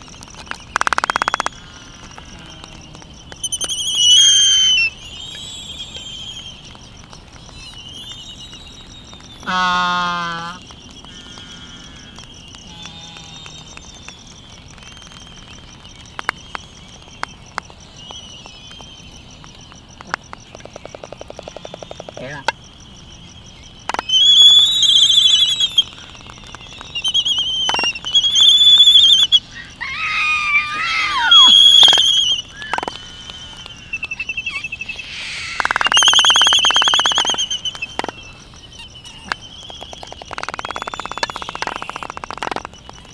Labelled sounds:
Laysan Albatross (Phoebastria immutabilis)